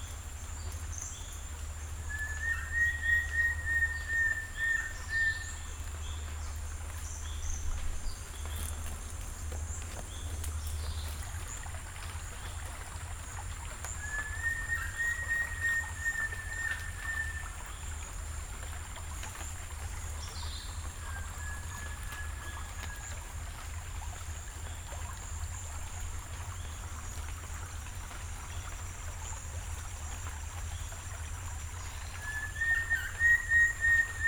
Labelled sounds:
Streak-chested Antpitta (Hylopezus perspicillatus)
- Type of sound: song